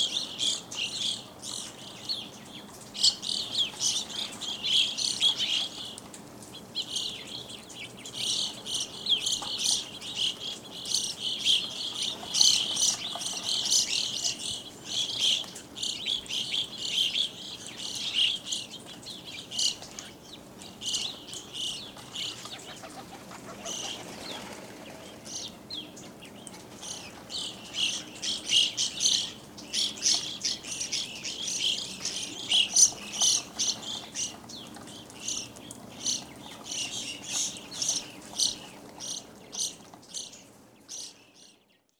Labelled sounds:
Evening Grosbeak (Hesperiphona vespertina)
- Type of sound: song